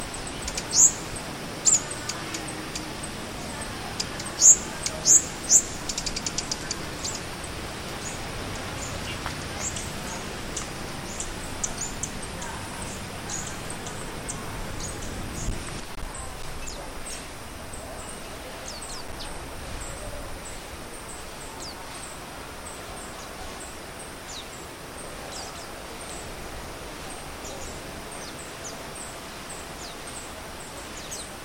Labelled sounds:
Blood-breasted Flowerpecker (Dicaeum sanguinolentum)
- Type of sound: call
- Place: Cibodas Botanical Gardens, Java, Indonesia
- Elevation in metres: 1100
- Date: 2014-10-02 10:30